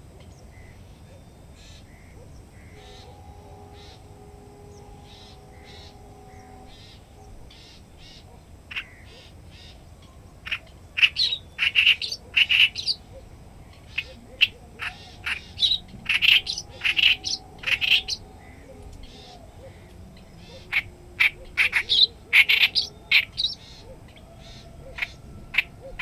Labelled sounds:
Clamorous Reed Warbler (Acrocephalus stentoreus)
- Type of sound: call